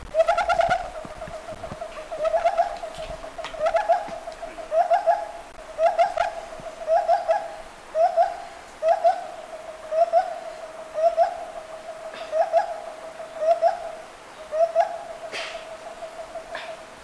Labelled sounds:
Brown-throated Barbet (Psilopogon corvinus)
- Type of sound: song
- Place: Gunung Gede National Park, Java, Indonesia
- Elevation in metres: 1800
- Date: 2014-09-30 08:00